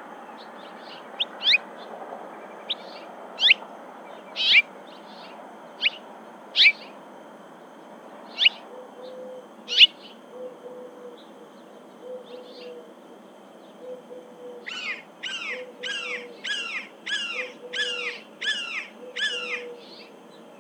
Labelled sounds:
House Finch (Haemorhous mexicanus)
- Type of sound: call